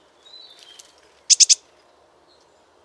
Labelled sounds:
Great Tit (Parus major)
- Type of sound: call
- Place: Geel, Antwerpen, Vlaanderen, Belgium
- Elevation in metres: 20
- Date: 2021-03-08 13:00